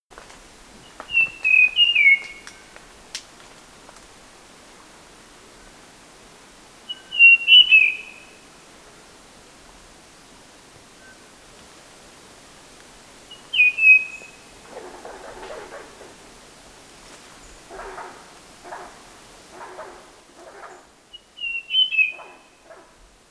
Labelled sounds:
Olive-flanked Ground Robin (Cossypha anomala)
- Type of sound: song
- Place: Nyamigado camp (and day trips from here), Mafwemiro forest, Mpwapwa, Dodoma Region, Tanzania
- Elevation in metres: 2016
- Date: 2019-06-15 09:43